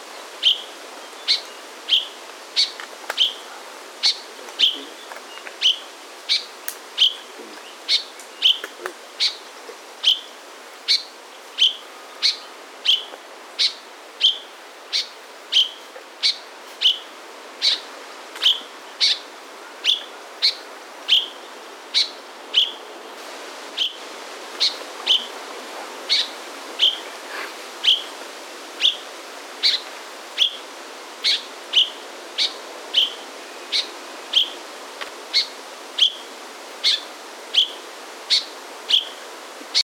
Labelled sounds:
Greyish-crowned Leafbird (Chloropsis lazulina)
- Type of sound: call